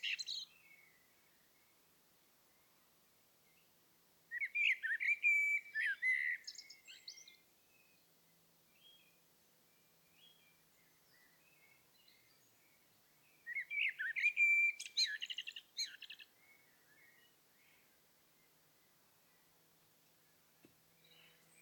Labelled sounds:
Common Blackbird (Turdus merula)
- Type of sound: song